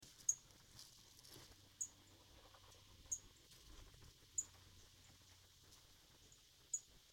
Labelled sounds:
Rufous-capped Warbler (Basileuterus rufifrons)
- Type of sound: call
- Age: adult
- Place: Xuchapa, Izúcar de Matamoros, Puebla, Mexico
- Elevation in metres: 1400
- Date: 2021-12-14 09:00